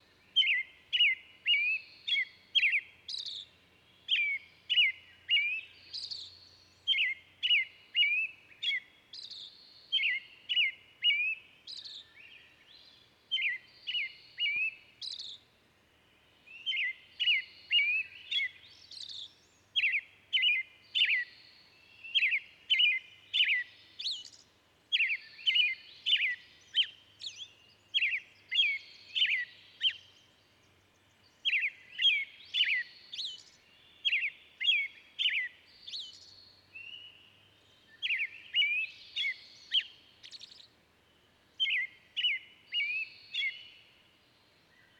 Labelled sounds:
American Robin (Turdus migratorius)
- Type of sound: song
- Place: Porpoise Bay Provincial Campground (near Sechelt), Sunshine Coast Regional District, British Columbia, Canada
- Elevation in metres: 30
- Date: 2000-07-18 05:45